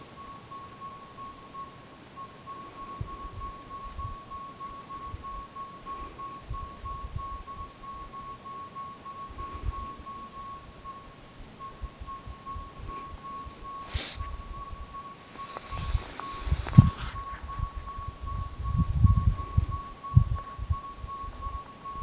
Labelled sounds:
Northern Saw-whet Owl (Aegolius acadicus)
- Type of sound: call
- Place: Sandia Park, Bernalillo County, New Mexico, United States
- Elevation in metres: 2300
- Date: 2016-02-24 18:30